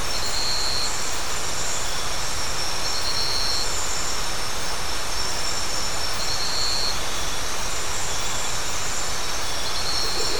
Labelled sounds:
Band-bellied Owl (Pulsatrix melanota)
- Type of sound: song